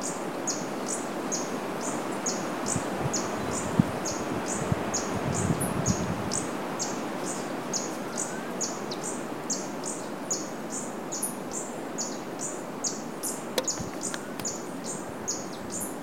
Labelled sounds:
Lesser Violetear (Colibri cyanotus)
- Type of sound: song